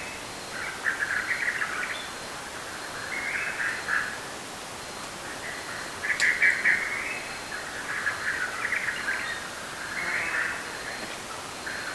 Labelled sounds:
Little Greenbul (Eurillas virens)
- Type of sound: song